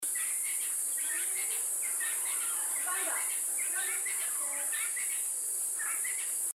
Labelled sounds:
Helmeted Guineafowl (Numida meleagris)
- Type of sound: song
- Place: Marloth Park, Mpumalanga, South Africa
- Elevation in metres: 240
- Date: 2018-11-18